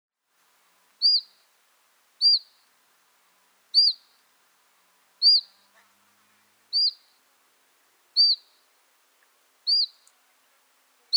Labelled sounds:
Common Chiffchaff (Phylloscopus collybita)
- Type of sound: call
- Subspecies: tristis
- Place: Barr al Hikman, Oman
- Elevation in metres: 0
- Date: 2014-12-05 15:00